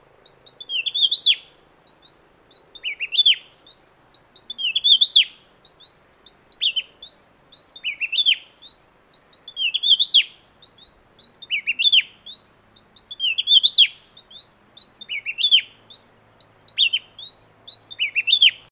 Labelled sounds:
Russet-capped Tesia (Tesia everetti)